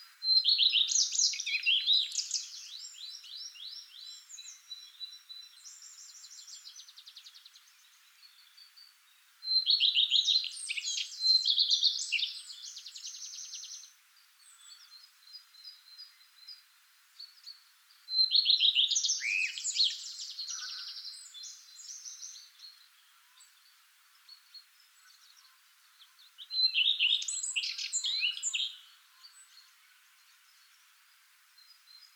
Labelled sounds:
Common Redstart (Phoenicurus phoenicurus)
- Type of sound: song